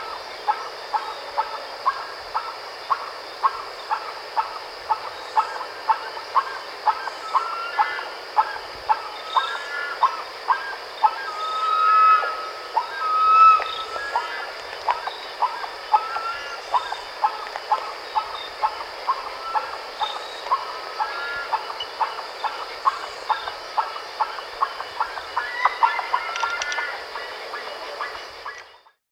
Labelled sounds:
Cauca Guan (Penelope perspicax)
- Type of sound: call